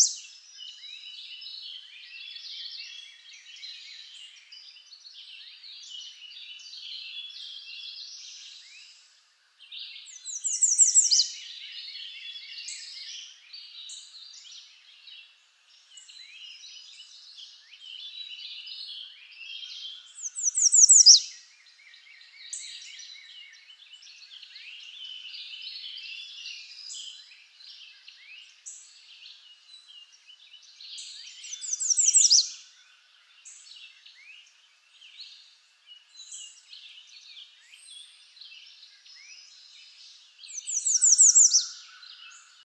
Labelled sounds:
American Redstart (Setophaga ruticilla)
- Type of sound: subsong